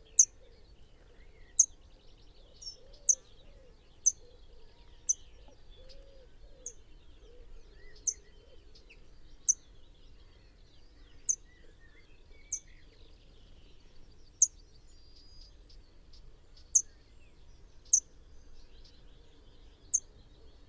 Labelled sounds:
Yellowhammer (Emberiza citrinella)
- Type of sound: call